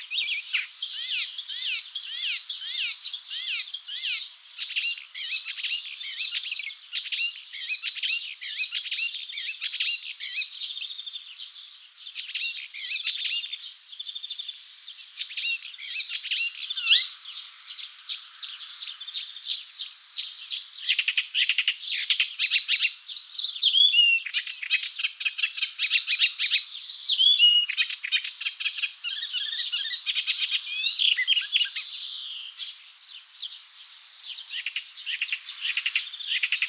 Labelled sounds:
Icterine Warbler (Hippolais icterina)